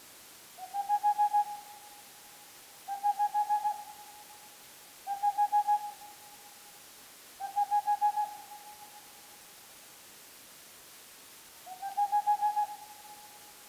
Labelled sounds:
Boreal Owl (Aegolius funereus)
- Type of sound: song